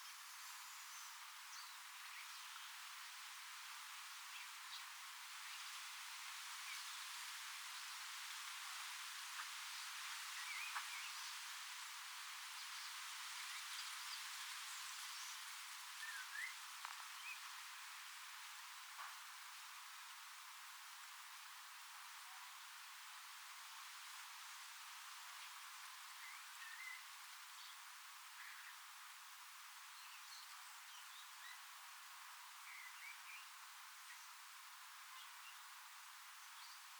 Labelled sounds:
Common Blackbird (Turdus merula)
- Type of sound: song
- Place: Augsburg, Vogelmauer 13, Germany
- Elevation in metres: 480
- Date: 2015-09-05 20:00
- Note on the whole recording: "very soft subsong" -- in the tree 4m infront of my balcony - short befor sleep -- this cut belongs to XC277910